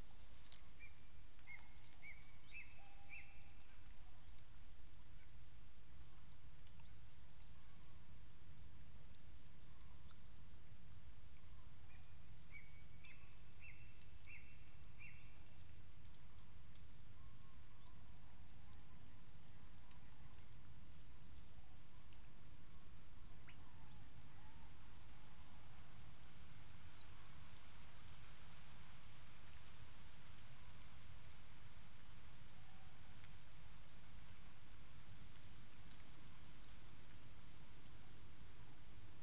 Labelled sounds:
Greater Spotted Eagle (Clanga clanga)